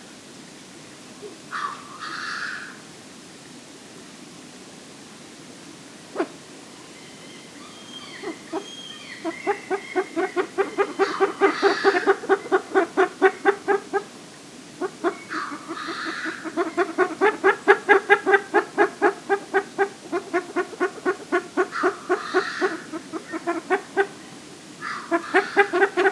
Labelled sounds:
Black Grouse (Lyrurus tetrix)
- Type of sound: song